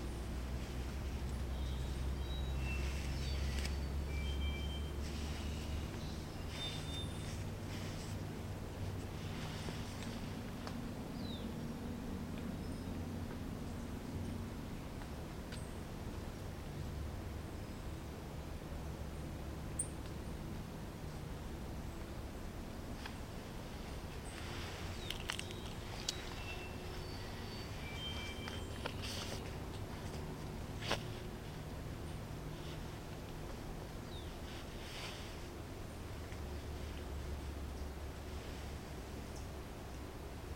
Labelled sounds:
Green-breasted Mountaingem (Lampornis sybillae)
- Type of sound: song